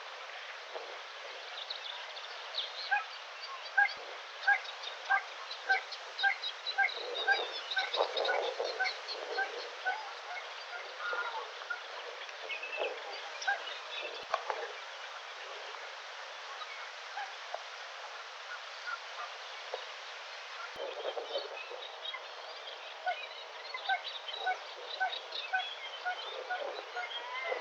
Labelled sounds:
Little Crake (Zapornia parva)
- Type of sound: song